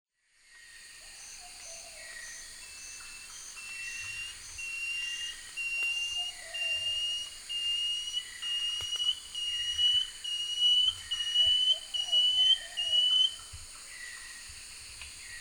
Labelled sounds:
Banded Antbird (Dichrozona cincta)
- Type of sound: song
- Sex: male
- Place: Sendero Belisario, Yasuní NP, Orellana, Ecuador
- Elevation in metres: 240
- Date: 2018-04-04 09:20
- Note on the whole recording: Singing from a low perch in terra firme forest beside a small ravine, about 5 minutes after broadcast of recording of another individual